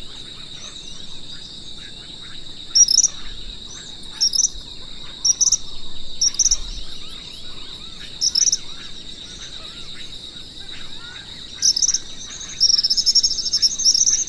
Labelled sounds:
Tropical Kingbird (Tyrannus melancholicus)
- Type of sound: call